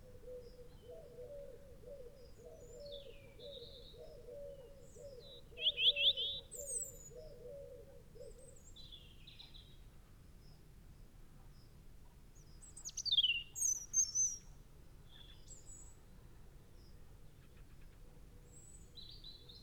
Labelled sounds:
European Robin (Erithacus rubecula)
- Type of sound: song